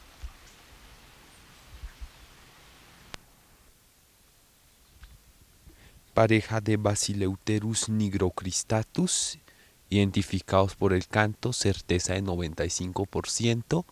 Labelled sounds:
Black-crested Warbler (Myiothlypis nigrocristata)
- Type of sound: song